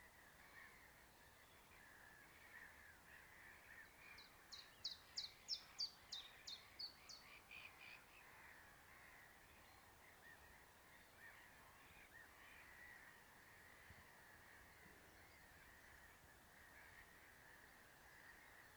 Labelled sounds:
Common Chiffchaff (Phylloscopus collybita)
- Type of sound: song
- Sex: male
- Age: adult
- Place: Pitsford Reservoir -- Scaldwell Bay, United Kingdom
- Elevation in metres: 100
- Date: 2021-03-24 17:40
- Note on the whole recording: Zoom H1 and Shotgun mic Noise reduction filter and increase gain